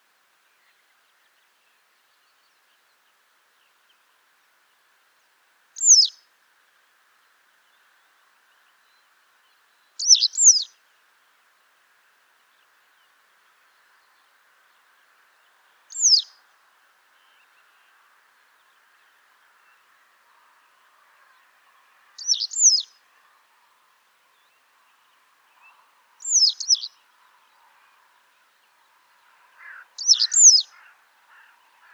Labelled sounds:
Citrine Wagtail (Motacilla citreola)
- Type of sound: song